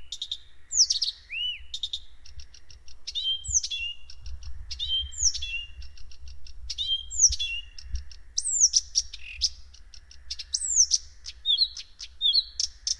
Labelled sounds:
Blyth's Reed Warbler (Acrocephalus dumetorum)